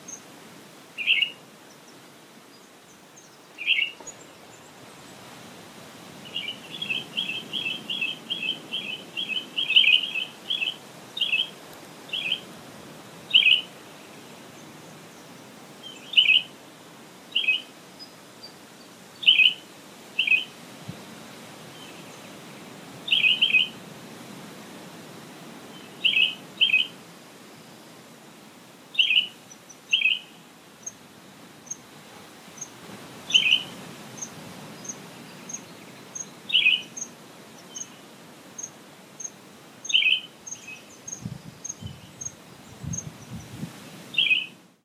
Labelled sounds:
Sombre Greenbul (Andropadus importunus)
- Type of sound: call